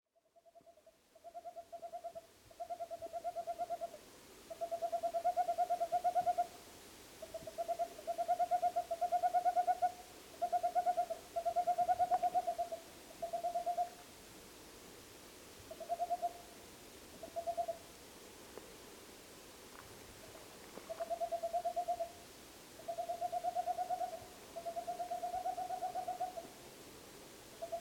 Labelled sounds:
Boreal Owl (Aegolius funereus)
- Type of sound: song
- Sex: male
- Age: adult
- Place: Arrondissement de Gap (near La Bâtie-Neuve), Hautes-Alpes, Provence-Alpes-Côte d'Azur, France
- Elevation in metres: 1800
- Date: 2023-04-03 21:30